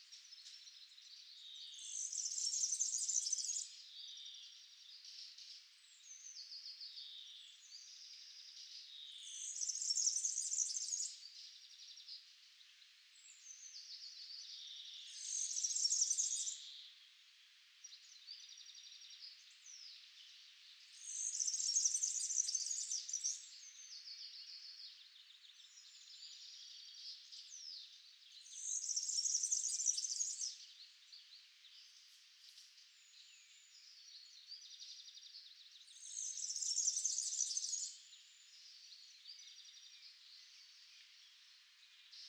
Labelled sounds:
European Serin (Serinus serinus)
- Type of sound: song